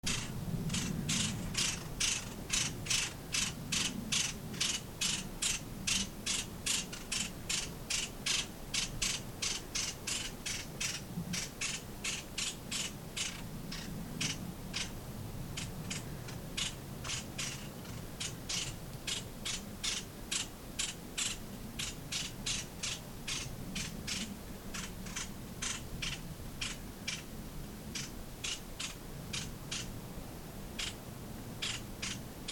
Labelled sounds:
Rufous Wren (Cinnycerthia unirufa)
- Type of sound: call
- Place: Sotaquirá, Boyacá, Colombia
- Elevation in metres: 3380
- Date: 2015-02-01 16:45
- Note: Cinco individuos